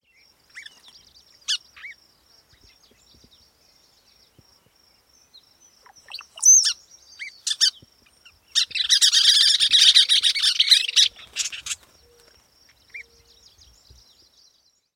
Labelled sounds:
Western Kingbird (Tyrannus verticalis)
- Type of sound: call, aggressive calls
- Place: United States Newton Reservoir, Newton, Cache County, United States
- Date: 2011-06-23 19:52